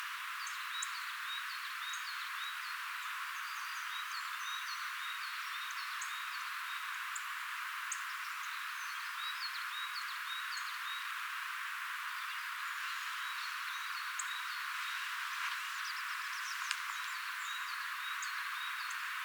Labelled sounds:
Great Tit (Parus major)
- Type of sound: song
- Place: Baikal Ringing Station, Tankhoy, Irkutsk, Russian Federation
- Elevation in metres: 440
- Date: 2018-05-29 07:00